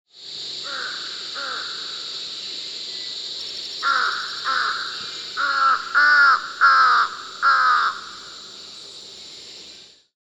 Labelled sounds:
Slender-billed Crow (Corvus enca)
- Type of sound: call
- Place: Kawag Danum, Sabah, Borneo, Malaysia
- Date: 2017-02-16 15:00